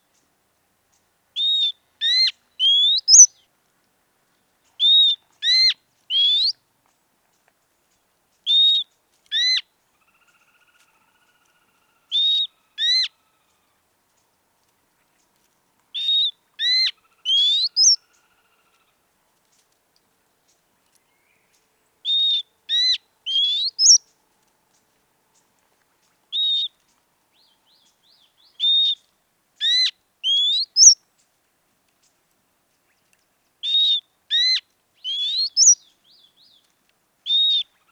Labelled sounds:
Masked Gnatcatcher (Polioptila dumicola)
- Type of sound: song